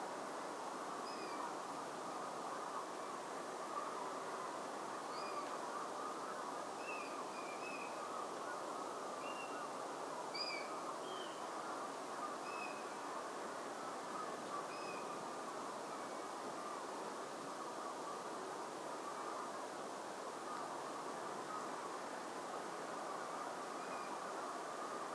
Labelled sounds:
European Golden Plover (Pluvialis apricaria)
- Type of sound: call, flight call, nocturnal flight call
- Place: Knott End-on-Sea, Fylde, Lancashire, England, United Kingdom
- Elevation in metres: 0
- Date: 2019-03-27 19:26